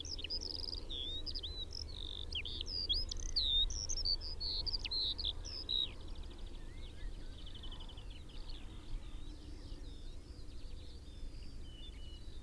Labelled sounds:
Eurasian Skylark (Alauda arvensis)
- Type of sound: song